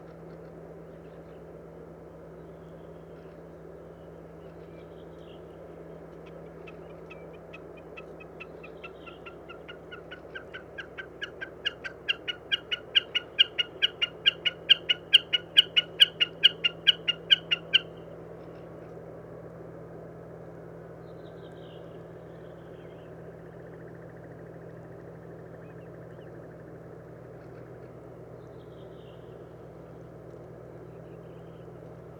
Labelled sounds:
Common Snipe (Gallinago gallinago)